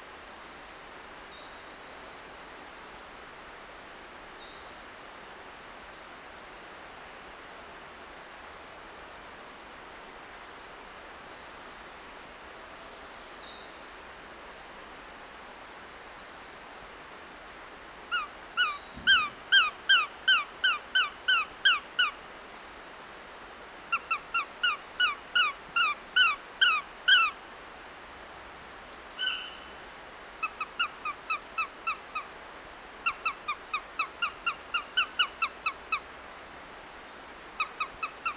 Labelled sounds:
Eurasian Sparrowhawk (Accipiter nisus)
- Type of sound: call